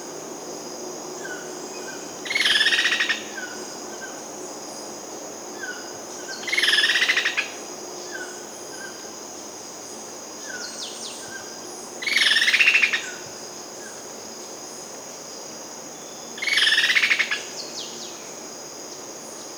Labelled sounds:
Buff-throated Foliage-gleaner (Automolus ochrolaemus)
- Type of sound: song